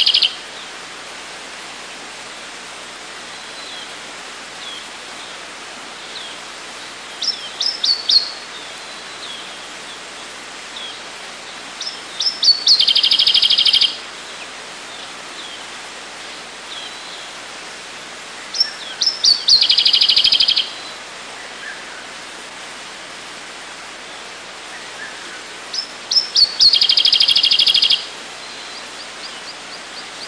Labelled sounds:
Barratt's Warbler (Bradypterus barratti)
- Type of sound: call